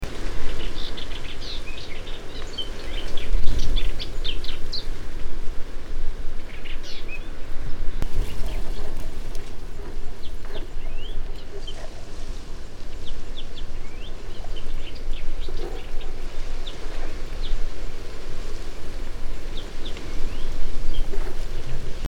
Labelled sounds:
Upcher's Warbler (Hippolais languida)
- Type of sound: song
- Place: Isikli, SE Turkey N 36 13' 56'' E 33 41' 17'', Turkey
- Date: 2002-06-18 10:25